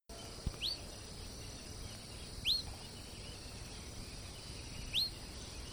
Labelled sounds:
Yellow-browed Tyrant (Satrapa icterophrys)
- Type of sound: call
- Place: Piscicultura - Goiânia, Goiânia, Goiás, Brazil
- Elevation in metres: 700
- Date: 2022-07-13 7:52